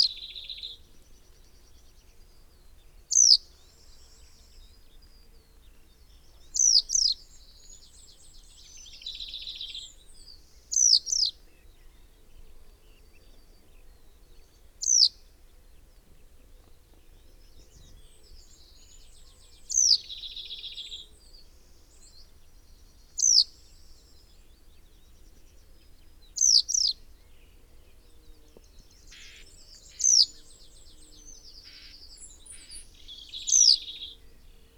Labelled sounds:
Western Yellow Wagtail (Motacilla flava)
- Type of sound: call